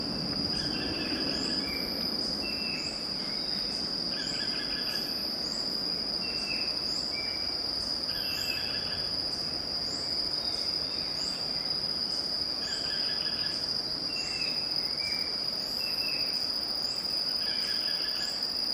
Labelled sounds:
White-eyed Foliage-gleaner (Automolus leucophthalmus)
- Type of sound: song
- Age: adult
- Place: PN Iguacu, Parana state, Brazil
- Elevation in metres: 220
- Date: 2023-11-21 6:40
- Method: in the hand